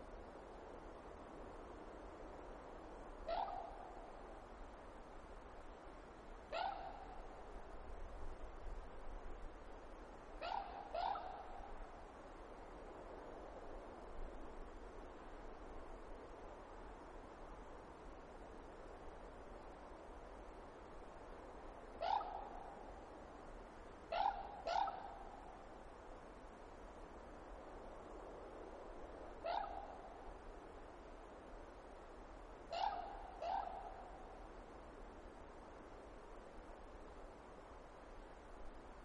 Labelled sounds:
Northern Raven (Corvus corax)
- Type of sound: call